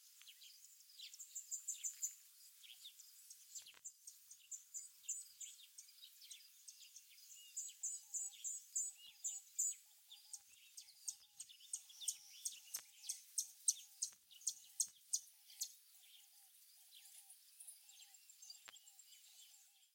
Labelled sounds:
Northern Red Bishop (Euplectes franciscanus)
- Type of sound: call
- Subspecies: franciscanus
- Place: Forêt de Popenguine, Thiès, Senegal
- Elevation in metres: 40
- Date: 2015-09-13 14:30